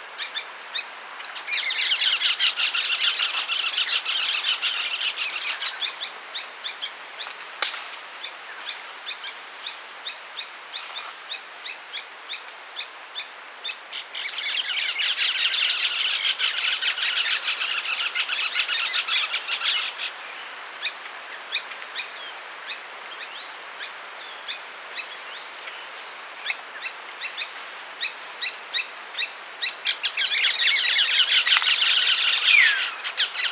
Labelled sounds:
Rusty-backed Spinetail (Cranioleuca vulpina)